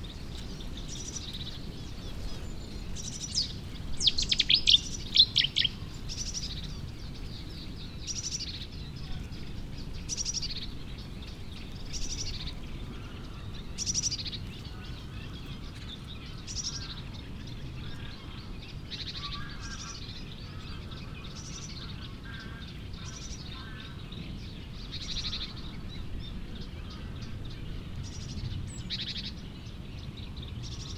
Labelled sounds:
Cetti's Warbler (Cettia cetti)
- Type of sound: song